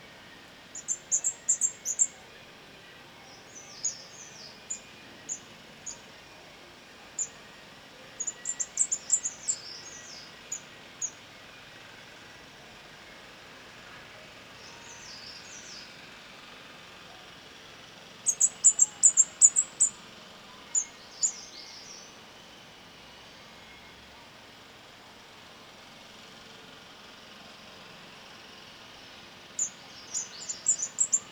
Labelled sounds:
Fire-breasted Flowerpecker (Dicaeum ignipectus)